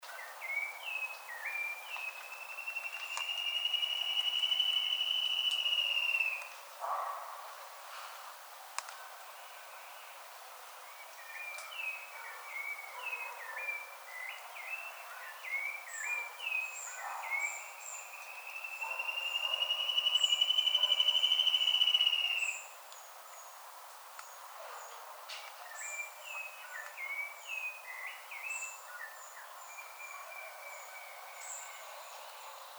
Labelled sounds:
Spot-backed Antshrike (Hypoedaleus guttatus)
- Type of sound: song
- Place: Brazil Horto Florestal, Cantareira, Sao Paulo city, Sao Paulo state, Brazil
- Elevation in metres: 830
- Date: 2007-10-06 16:00